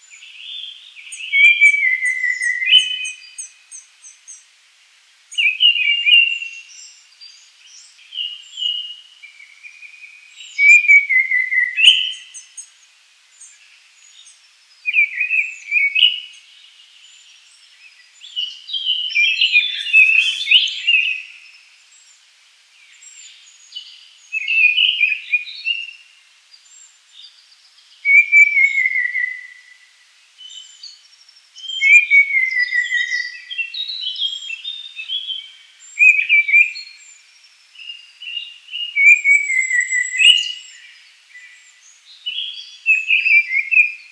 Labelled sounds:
Mistle Thrush (Turdus viscivorus)
- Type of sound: song